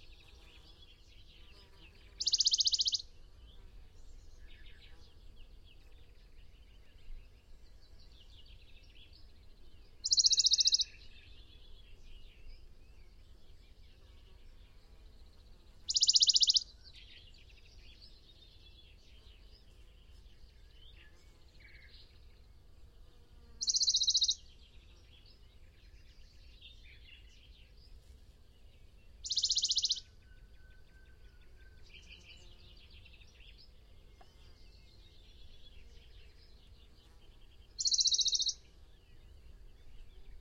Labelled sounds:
Western Bonelli's Warbler (Phylloscopus bonelli)
- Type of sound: song